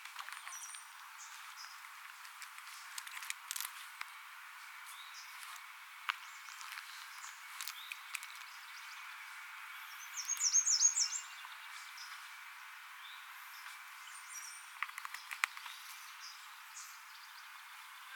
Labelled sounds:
American Redstart (Setophaga ruticilla)
- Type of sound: song